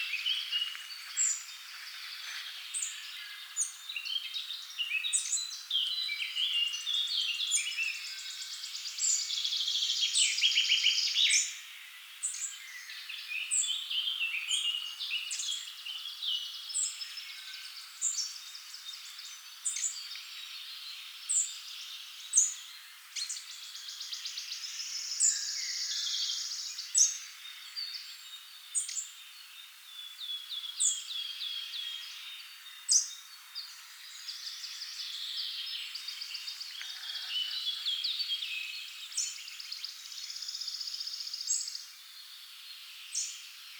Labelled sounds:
Spotted Flycatcher (Muscicapa striata)
- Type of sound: song
- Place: Havelland (near Dallgow-Döberitz), Brandenburg, Germany
- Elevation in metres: 40
- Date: 2020-05-21 08:00